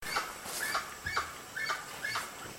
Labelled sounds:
Grey-headed Chachalaca (Ortalis cinereiceps)
- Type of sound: call
- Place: Chile, South of SiksaTingni, Honduras
- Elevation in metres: 150
- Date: 2017-05-13 08:00